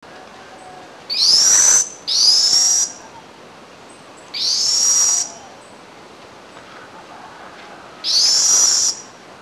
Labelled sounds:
White-banded Tyrannulet (Mecocerculus stictopterus)
- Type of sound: Song
- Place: Huiquilla (ACP) - Amazonas, Peru
- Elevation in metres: 2500